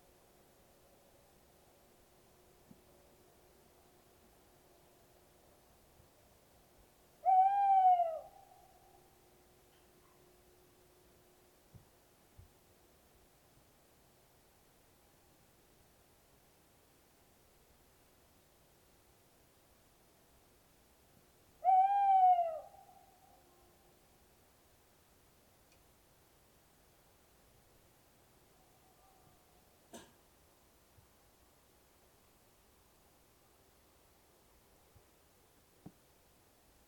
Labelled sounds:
Tawny Owl (Strix aluco)
- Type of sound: song